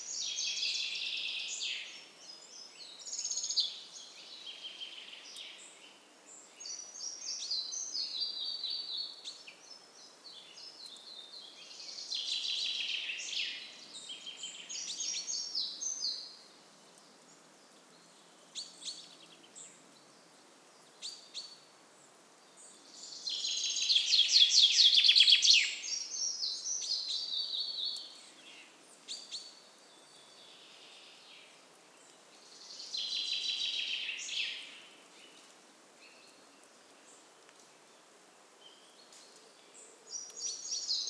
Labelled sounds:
Common Chaffinch (Fringilla coelebs)
- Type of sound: song